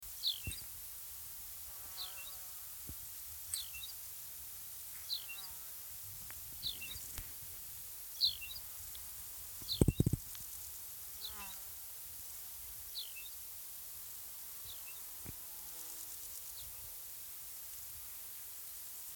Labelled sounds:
Tawny Pipit (Anthus campestris)
- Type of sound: song
- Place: El Barco de Ávila - Piedrahíta (Alto Tormes y Valle del Corneja) (near El Tremedal), Ávila, Castile and León, Spain
- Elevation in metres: 1600
- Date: 2022-07-16 09:30